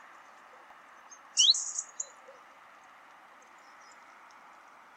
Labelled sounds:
Common Chiffchaff (Phylloscopus collybita)
- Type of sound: call
- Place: Rua Monte Castro, São vicente, Braga, Portugal
- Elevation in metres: 190
- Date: 2023-12-07 15:03